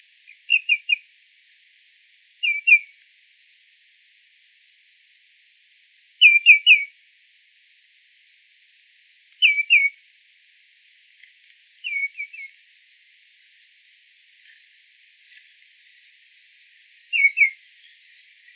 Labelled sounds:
Common Greenshank (Tringa nebularia)
- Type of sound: call, flight call
- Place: Görlitz (near Rietschen), Dresden, Sachsen, Germany
- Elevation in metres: 150
- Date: 2017-08-05 15:00